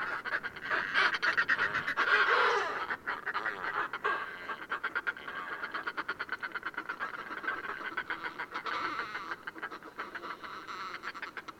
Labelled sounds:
Northern Fulmar (Fulmarus glacialis)
- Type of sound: Call